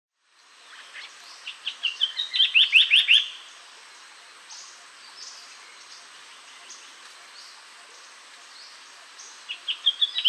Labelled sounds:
Black-headed Cuckooshrike (Lalage melanoptera)
- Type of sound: song
- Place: Chinnar Wildlife Sanctuary--Chinnar, Tiruppur County, Tamil Nadu, India
- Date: 2017-04-16 8:30